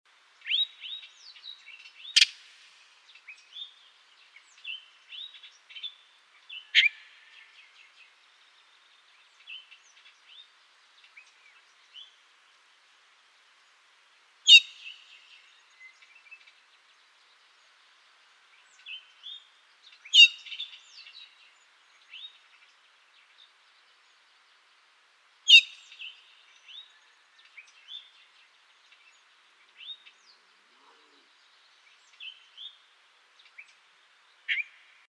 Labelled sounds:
Hooded Oriole (Icterus cucullatus)
- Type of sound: call
- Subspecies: nelsoni
- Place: Portal, Arizona, United States
- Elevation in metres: 1400
- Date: 2014-08-13 05:09